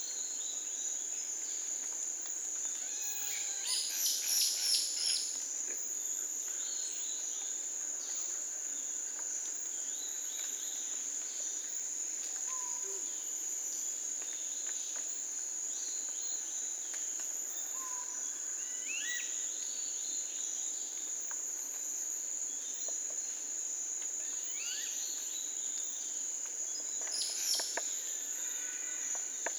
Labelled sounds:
Brigida's Woodcreeper (Hylexetastes brigidai)
- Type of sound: alarm call
- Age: adult
- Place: Portel, state of Pará., Brazil
- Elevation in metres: 70
- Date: 2021-09-20 07:00